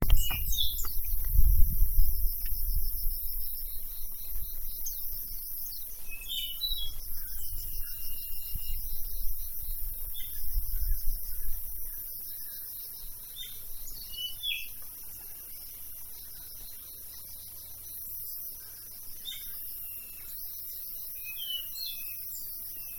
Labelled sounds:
Ryukyu Flycatcher (Ficedula owstoni)
- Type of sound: song
- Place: Iriomote Island, Japan
- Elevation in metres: 10
- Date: 2013-06-11 08:30